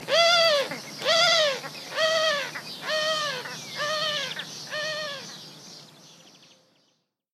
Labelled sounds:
Eurasian Collared Dove (Streptopelia decaocto)
- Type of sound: call
- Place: Cabras, Provincia di Oristano, Sardegna, Italy
- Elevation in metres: 10
- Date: 2017-05-15 08:30